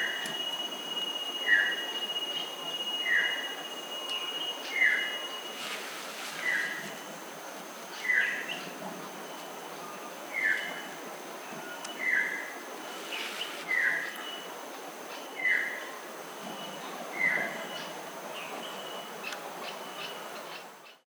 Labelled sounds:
Channel-billed Toucan (Ramphastos vitellinus)
- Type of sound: call